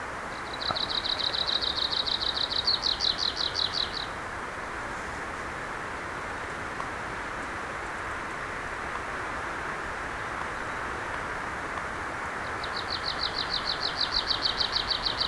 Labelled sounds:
Arctic Warbler (Phylloscopus borealis)
- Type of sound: song